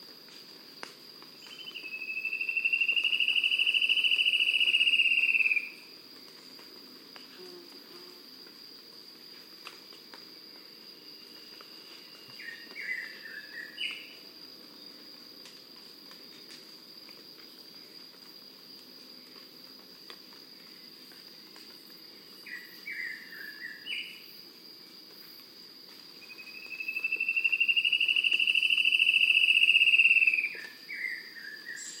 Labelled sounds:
Spot-backed Antshrike (Hypoedaleus guttatus)
- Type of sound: song
- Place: RPPN Serra Bonita, Camacan, Bahia., Brazil
- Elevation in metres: 850
- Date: 2017-03-25 09:00